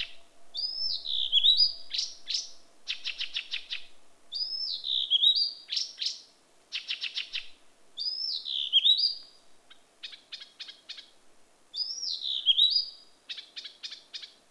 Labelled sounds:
Blyth's Reed Warbler (Acrocephalus dumetorum)